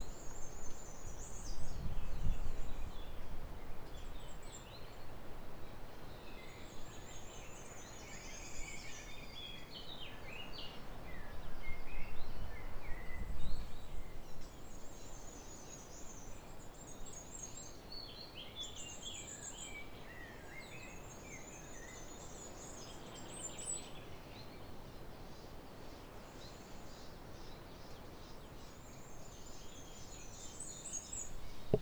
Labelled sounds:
Goldcrest (Regulus regulus)
- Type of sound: song
- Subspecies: sanctaemariae
- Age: adult
- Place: Barreiro da Faneca, Vila do Porto, Azores, Portugal
- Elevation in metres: 220
- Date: 2023-04-30 13:56